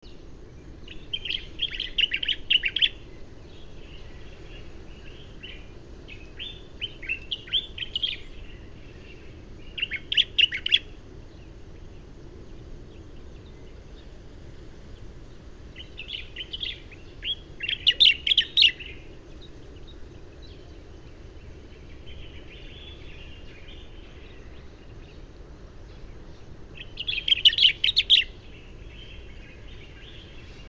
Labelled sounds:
Common Bulbul (Pycnonotus barbatus)
- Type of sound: song
- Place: Foundiougne, Fatick, Senegal
- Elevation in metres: 0
- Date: 2007-01-28 18:30